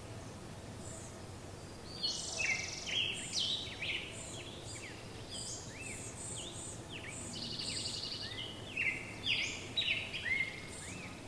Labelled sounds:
Black-headed Grosbeak (Pheucticus melanocephalus)